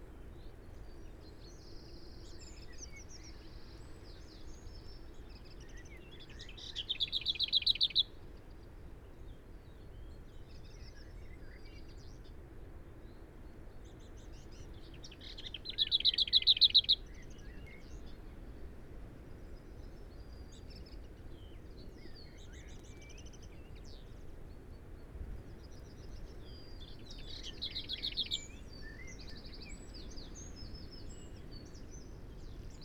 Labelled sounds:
Lesser Whitethroat (Curruca curruca)
- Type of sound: song